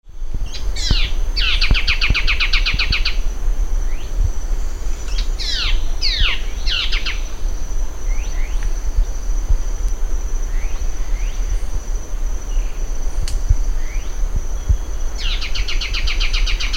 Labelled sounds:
Tawny-faced Gnatwren (Microbates cinereiventris)
- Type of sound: Call
- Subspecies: peruvianus
- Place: Peru Amazonia Lodge, Alto Madre de Dios, Peru
- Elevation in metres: 600
- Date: 2009-06-05 10:00